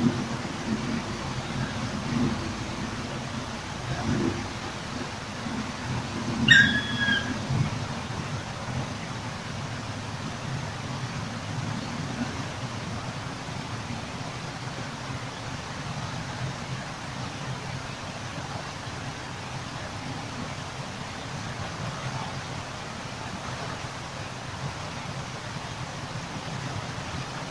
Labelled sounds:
Black Woodpecker (Dryocopus martius)